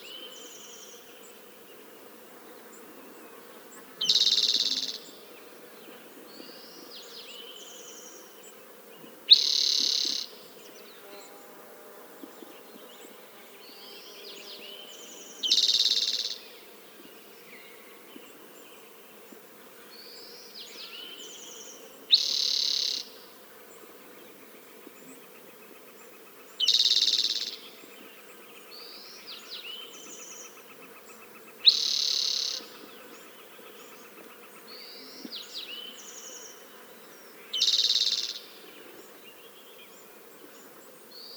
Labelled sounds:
Spotted Towhee (Pipilo maculatus)
- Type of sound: song